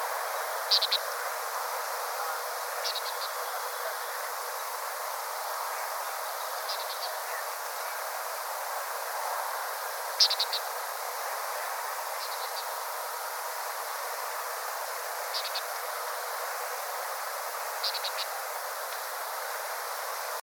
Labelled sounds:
Antillean Nighthawk (Chordeiles gundlachii)
- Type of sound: call